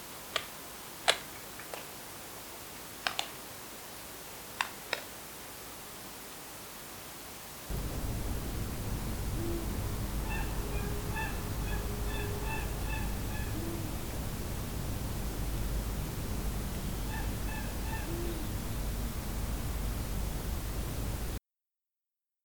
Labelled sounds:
Long-eared Owl (Asio otus)